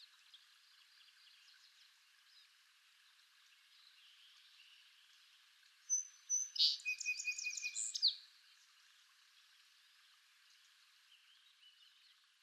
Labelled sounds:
Song Sparrow (Melospiza melodia)
- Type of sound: song